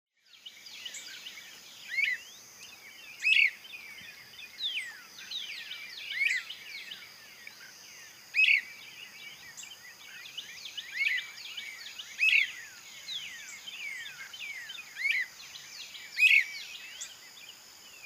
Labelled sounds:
Great Crested Flycatcher (Myiarchus crinitus)
- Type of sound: dawn song
- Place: Dixie Way, Scottsmoor area, Brevard County, Florida, United States
- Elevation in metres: 0
- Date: 2018-05-02 06:20